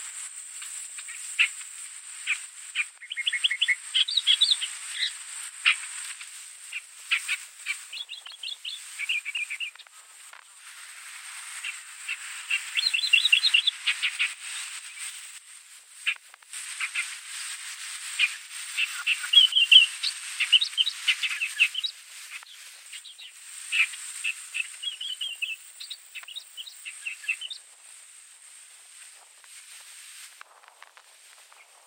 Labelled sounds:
Australian Reed Warbler (Acrocephalus australis)
- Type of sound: call